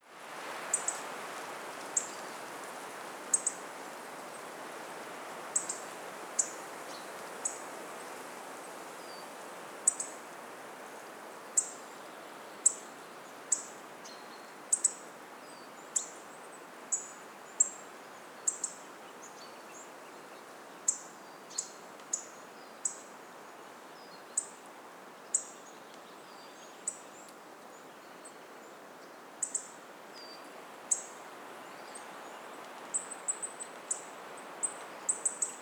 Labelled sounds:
Hawfinch (Coccothraustes coccothraustes)
- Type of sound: call
- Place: Sainte-Colombe-sur-Guette, Aude, Occitanie, France
- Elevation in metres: 1300
- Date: 2021-02-21 08:40